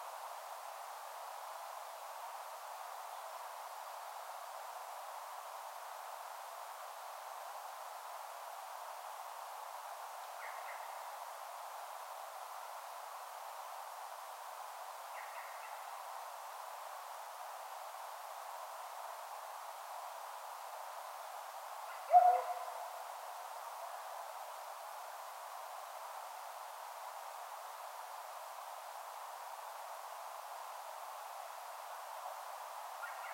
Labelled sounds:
European Green Woodpecker (Picus viridis)